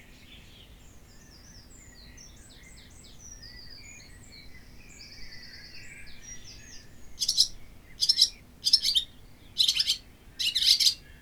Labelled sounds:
Barn Swallow (Hirundo rustica)
- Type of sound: song